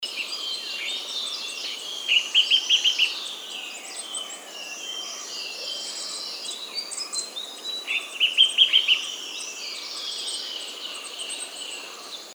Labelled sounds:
Flavescent Bulbul (Pycnonotus flavescens)
- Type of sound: song
- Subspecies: sordidus
- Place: east of Ho Tuyen Lam Lake, Dalat Plateau, Lam Ha District, Lâm Đồng, Vietnam
- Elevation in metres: 1500
- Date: 2014-03-09 06:53
- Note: Probably same bird as XC201052, XC201054